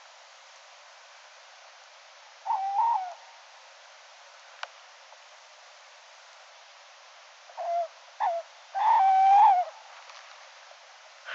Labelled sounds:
Tawny Owl (Strix aluco)
- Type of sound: call